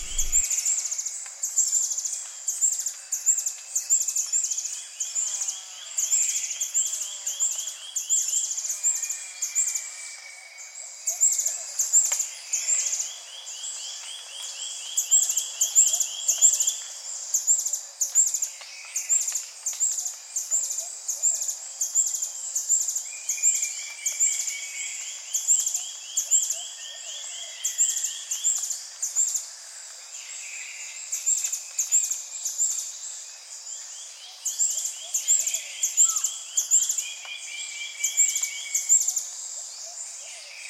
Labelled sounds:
White-chinned Sapphire (Chlorestes cyanus)
- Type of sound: song
- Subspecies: viridiventris
- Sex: male
- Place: Reserva Biologica do Gurupi, Brazil
- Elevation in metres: 190
- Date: 2013-07-09 06:30
- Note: lek, in subcanopy of terra firme forest